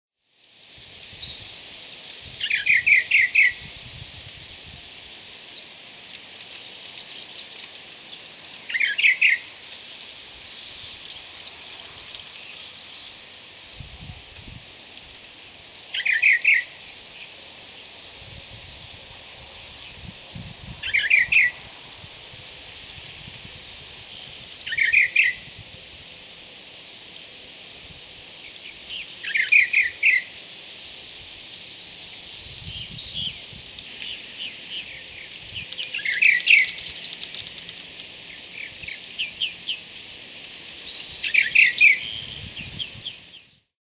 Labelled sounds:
Grey Trembler (Cinclocerthia gutturalis)
- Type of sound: call
- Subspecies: macrorhyncha
- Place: Gros Islet, Gros Islet, St Lucia
- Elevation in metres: 10
- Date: 2018-06-02 10:00